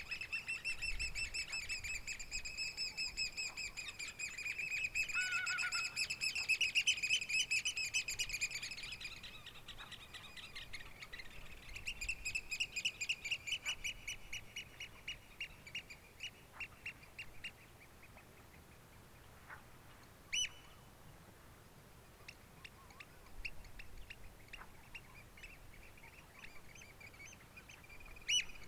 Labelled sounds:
Eurasian Oystercatcher (Haematopus ostralegus)
- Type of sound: call